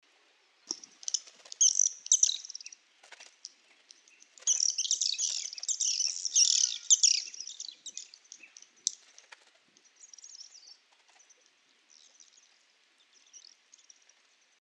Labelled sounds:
Himalayan Swiftlet (Aerodramus brevirostris)
- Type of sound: flight call
- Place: Hubei Province Shen Nongjia NR, China
- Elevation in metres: 2900
- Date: 2021-05-15 15:30